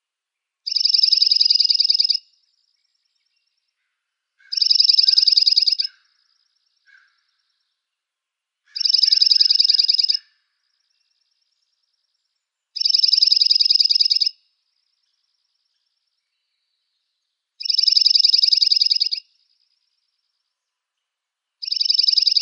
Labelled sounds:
Dark-eyed Junco (Junco hyemalis)
- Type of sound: song